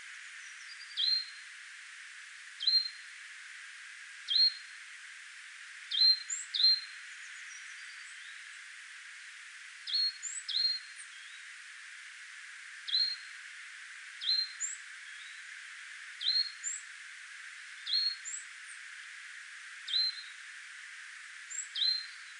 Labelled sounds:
Coal Tit (Periparus ater)
- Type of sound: call